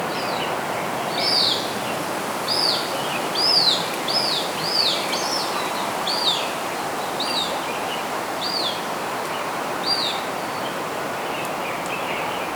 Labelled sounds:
Reunion Harrier (Circus maillardi)
- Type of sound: call
- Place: Saint-Philippe, Saint Pierre, France
- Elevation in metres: 30
- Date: 2014-11-05 16:30